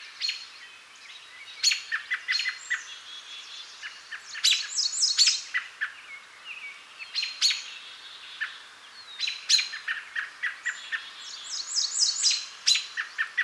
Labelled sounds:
American Robin (Turdus migratorius)